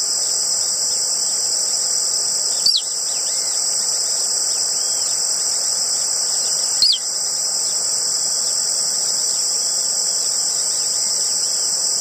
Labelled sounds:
Rufous-sided Crake (Laterallus melanophaius)
- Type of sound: call
- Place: Araranguá, Araranguá, Santa Catarina, Brazil
- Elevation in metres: 10
- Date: 2012-02-10 10:30